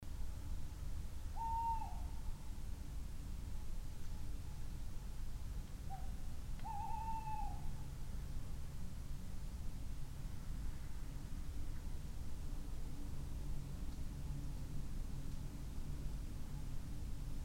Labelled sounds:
Tawny Owl (Strix aluco)
- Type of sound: call
- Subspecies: sylvatica
- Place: Ryedale District, (near Helperthorpe), North Yorkshire, England, United Kingdom
- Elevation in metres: 70
- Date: 2019-09-20 02:25
- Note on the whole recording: Tawny owl call ... not filtered ... SASS on tripod ... background noise ... taken from extended recording ... two previous tracks joined in real time